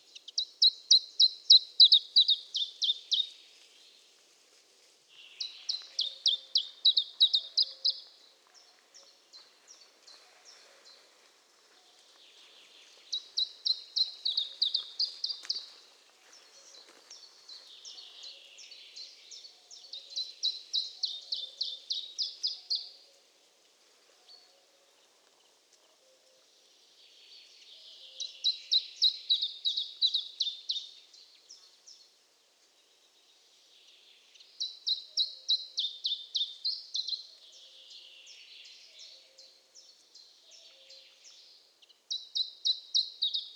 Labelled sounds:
Iberian Chiffchaff (Phylloscopus ibericus)
- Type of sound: song